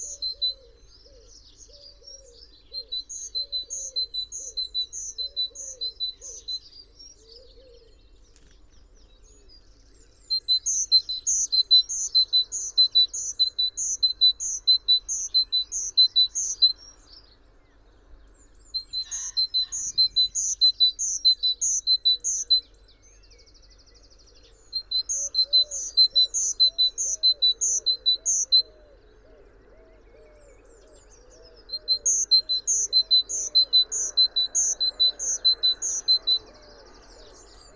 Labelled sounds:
Great Tit (Parus major)
- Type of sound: song
- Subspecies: newtoni
- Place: Ryedale District, (near Helperthorpe), North Yorkshire, England, United Kingdom
- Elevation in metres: 80
- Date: 2019-04-03 06:10